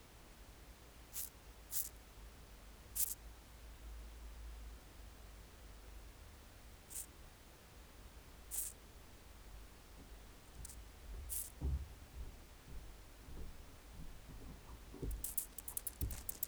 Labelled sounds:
Corsican Grasshopper (Chorthippus corsicus)
- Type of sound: calling song
- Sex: male
- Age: adult
- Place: Corsica, Col de Vergio, 28VII2006, France
- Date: 2006-08-25 15:42
- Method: studio recording
- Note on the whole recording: male B, courtship